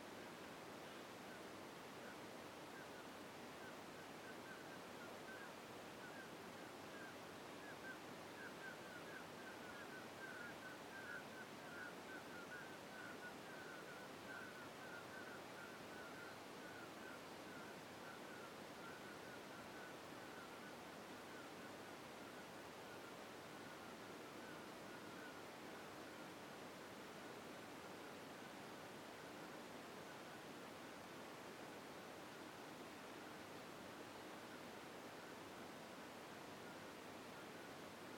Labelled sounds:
Common Scoter (Melanitta nigra)
- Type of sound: nocturnal flight call
- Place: Great Britain (near Bangor), Gwynedd, Wales, United Kingdom
- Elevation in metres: 60
- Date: 2021-04-19 00:30
- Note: Crisp and clear